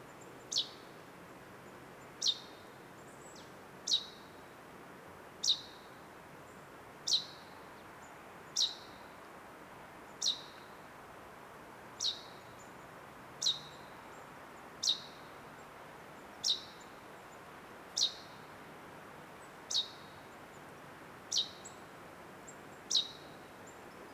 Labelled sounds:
Common Chaffinch (Fringilla coelebs)